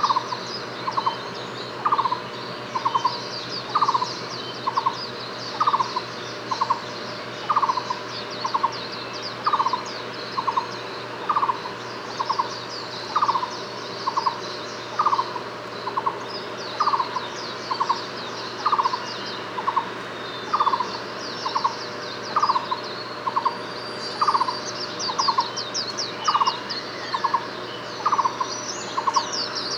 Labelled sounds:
Taiwan Barbet (Psilopogon nuchalis)
- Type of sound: song